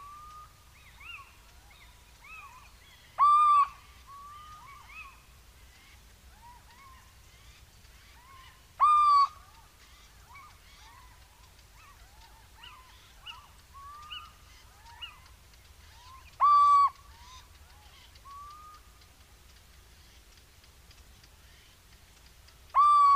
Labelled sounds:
Little Owl (Athene noctua)